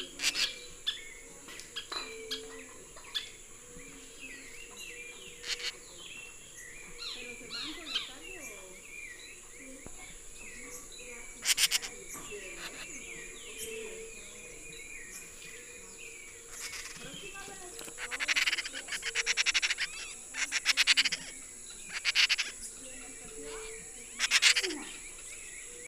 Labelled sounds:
Black-crowned Tityra (Tityra inquisitor)
- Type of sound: call